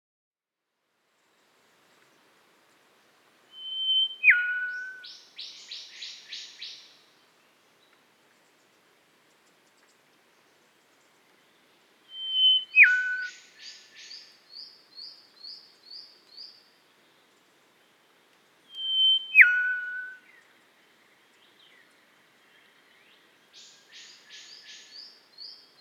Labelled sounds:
Olive Whistler (Pachycephala olivacea)
- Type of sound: song
- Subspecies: macphersoniana
- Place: Werrikimbe National Park, Australia
- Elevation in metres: 1100
- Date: 2019-07-25 08:00